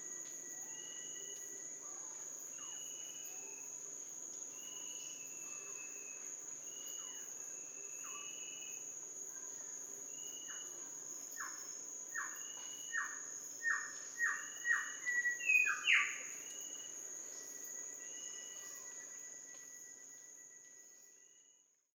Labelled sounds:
Black-chinned Whistler (Pachycephala mentalis)
- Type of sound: song